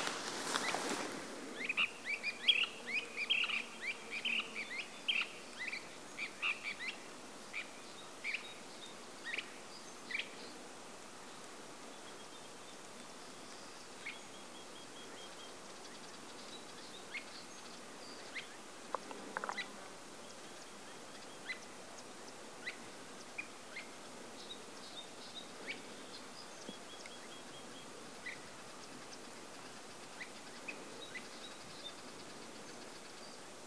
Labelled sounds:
Nutting's Flycatcher (Myiarchus nuttingi)
- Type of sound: call